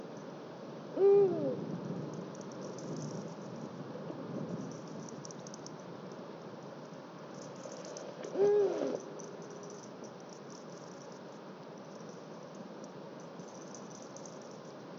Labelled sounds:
Eurasian Eagle-Owl (Bubo bubo)
- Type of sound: song
- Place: Les Pennes-Mirabeau, Bouches-du-Rhône, Provence-Alpes-Côte d'Azur, France
- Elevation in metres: 160
- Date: 2018-11-17 18:00